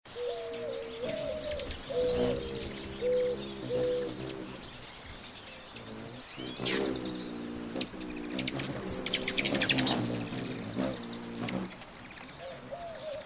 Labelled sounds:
Rufous Hummingbird (Selasphorus rufus)
- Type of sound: call
- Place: Portal, Arizona, United States
- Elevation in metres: 1400
- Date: 2013-04-18 06:58
- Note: adult male at a feeder, calls and chase calls, rasp